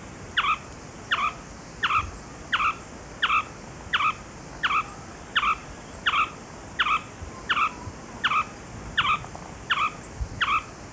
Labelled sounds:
Puna Tapaculo (Scytalopus simonsi)